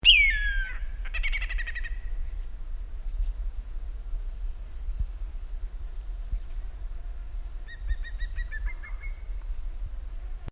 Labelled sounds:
Whistling Kite (Haliastur sphenurus)
- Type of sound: flight call
- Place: Lakefield National Park, QLD, Australia
- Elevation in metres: 30